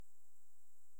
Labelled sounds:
Dark Bush-cricket (Pholidoptera griseoaptera)
- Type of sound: calling song
- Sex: male
- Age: adult
- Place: Vaals, Vijlen, Groenenweg, Netherlands
- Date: 2017-09-17 07:00